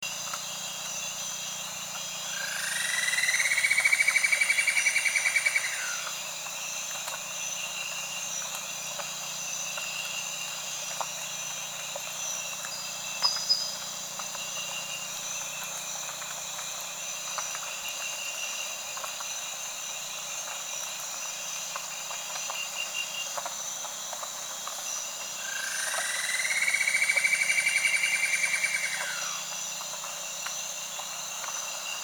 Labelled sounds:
Cinnamon-throated Woodcreeper (Dendrexetastes rufigula)
- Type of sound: song
- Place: Purus River, Boca do Acre, State of Amazonas, Brazil
- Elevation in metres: 150
- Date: 2015-05-22 07:30
- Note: FCF01673 - Fonoteca Casa da Floresta